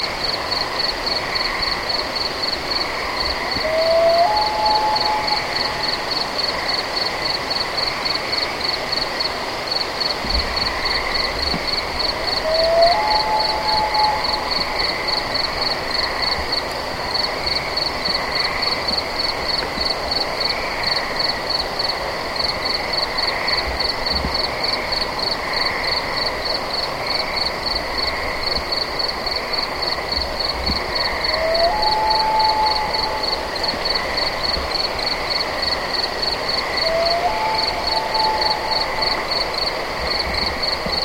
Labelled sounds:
Common Loon (Gavia immer)
- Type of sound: call
- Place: West Mount Vernon, Kennebec County, Maine, United States
- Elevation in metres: 110
- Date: 2017-06-11 22:43
- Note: Common loon recorded at the north end of Echo Lake. Frogs are also audible in the background. Equipment: Sony PCM-M10 and a Sennheiser ME67. Edits to the file: trimmed and normalized to -3 dB